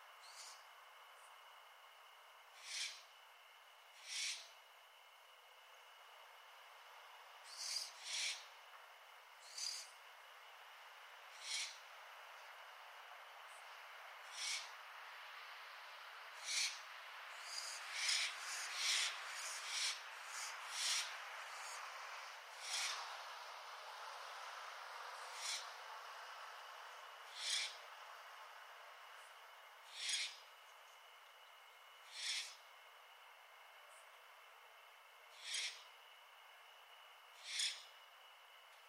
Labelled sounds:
Western Barn Owl (Tyto alba)